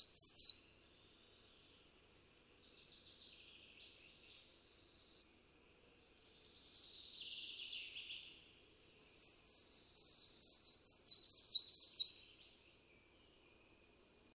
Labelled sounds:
Red-breasted Flycatcher (Ficedula parva)